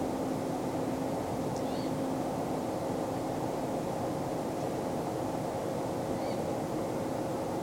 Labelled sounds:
Brambling (Fringilla montifringilla)
- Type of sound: call, flight call, nocturnal flight call
- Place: Villeneuve-d'Ascq, Nord, Hauts-de-France, France
- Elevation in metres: 40
- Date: 2018-10-29 03:59